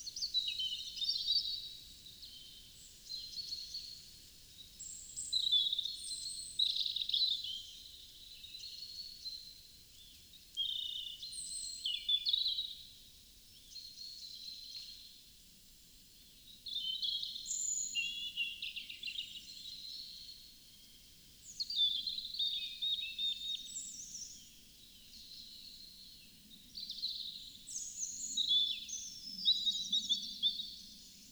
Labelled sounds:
European Robin (Erithacus rubecula)
- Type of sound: song